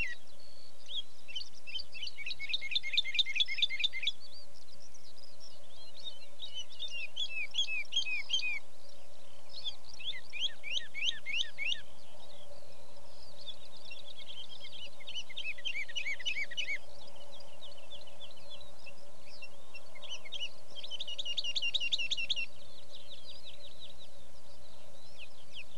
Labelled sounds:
Woodlark (Lullula arborea)
- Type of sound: song